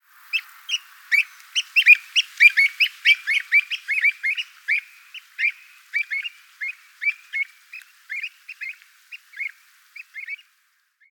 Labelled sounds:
Pied Avocet (Recurvirostra avosetta)
- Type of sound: flight call
- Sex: female, male
- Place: New Forest District (near Milford on Sea), Hampshire, England, United Kingdom
- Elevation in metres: 0
- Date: 2023-08-15 10:30
- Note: Birds in flight - approx 8-10 birds. Gentle roll off of low frequencies. On Keyhaven marshes, sunny day approx 20 degrees